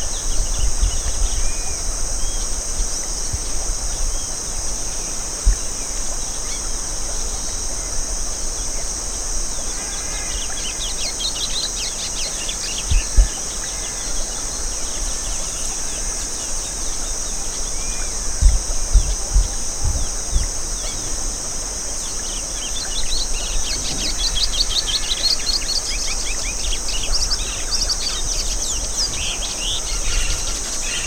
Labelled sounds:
Wing-barred Seedeater (Sporophila americana)
- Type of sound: song